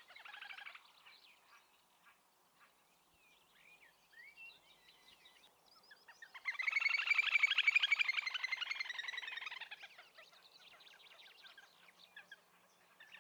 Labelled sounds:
Little Grebe (Tachybaptus ruficollis)
- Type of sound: song